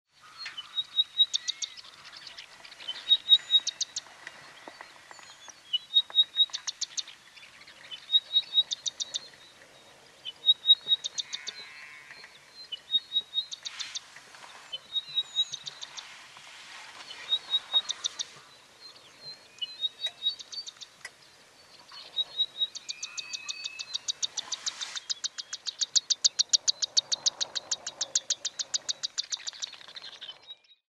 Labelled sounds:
Cloud Cisticola (Cisticola textrix)
- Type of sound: display flight
- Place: Wakkerstroom area, Kwazulu-Natal, South Africa
- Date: 2014-11-06 08:00